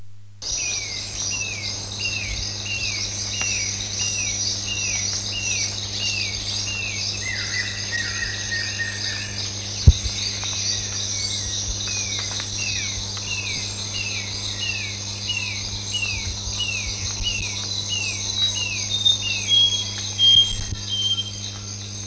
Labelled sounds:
Ihering's Antwren (Myrmotherula iheringi)
- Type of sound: song
- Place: Pantiacolla Lodge, Madre de Dios, Peru
- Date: 2001-10-08
- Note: Certainty: 90%. Recording (but not sound of interest) edited. two songs. Habitat: Evergreen lowland forest, Terra firme forest. Ref: PC13A240